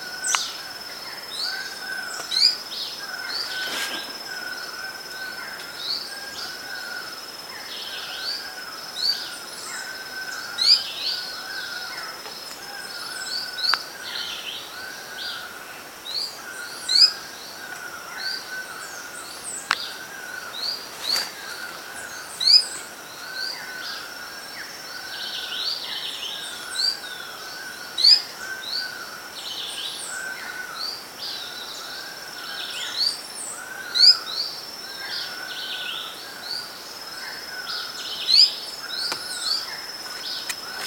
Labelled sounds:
Rufous-naped Greenlet (Pachysylvia semibrunnea)
- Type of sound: song